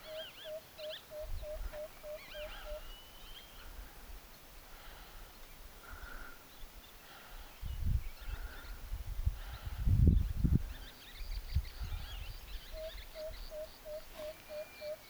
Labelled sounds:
Acacia Pied Barbet (Tricholaema leucomelas)
- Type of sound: call